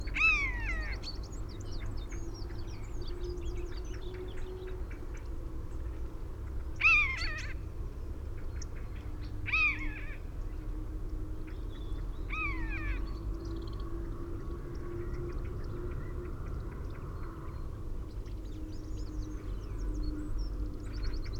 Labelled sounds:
Common Buzzard (Buteo buteo)
- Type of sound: call, flight call
- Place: Ryedale District (near West Lutton), North Yorkshire, England, United Kingdom
- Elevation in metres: 90
- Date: 2009-09-23
- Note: Buzzard call ... not filtered ... parabolic ... background noise ... recorded early morning